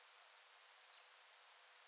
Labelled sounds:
Tree Pipit (Anthus trivialis)
- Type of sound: flight call, nocturnal flight call
- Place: Wijk bij Duurstede, Utrecht, Netherlands
- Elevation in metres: 4
- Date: 2020-04-02 4:25
- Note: Nocturnal flight calls of a migrating bird. Recording high pass filtered (1 kHz, 24 dB). Nocturnal recording from backyard. Olympus LS12 with 2 Primo EM172 mics